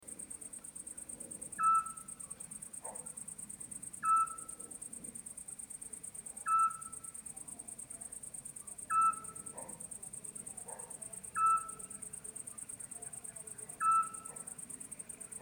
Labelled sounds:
Eurasian Scops Owl (Otus scops)
- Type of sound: call
- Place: São Facundo e Vale das Mós (near São Facundo), Abrantes, Santarém, Portugal
- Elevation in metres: 200
- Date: 2014-05-31 22:00